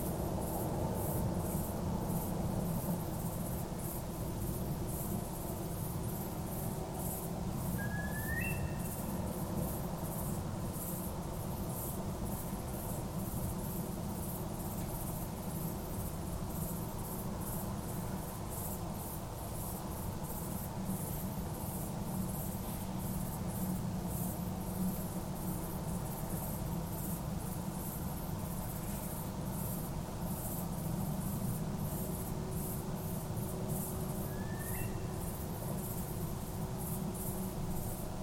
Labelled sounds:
Eurasian Curlew (Numenius arquata)
- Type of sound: nocturnal flight call
- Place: Tournai, Hainaut, Wallonie, Belgium
- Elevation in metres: 20
- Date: 2019-09-10 02:00